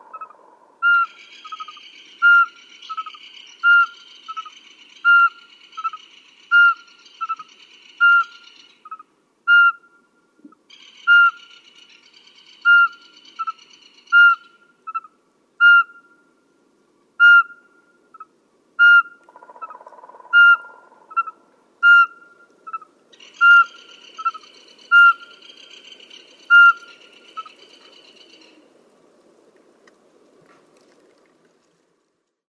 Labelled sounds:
Eurasian Pygmy Owl (Glaucidium passerinum)
- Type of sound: call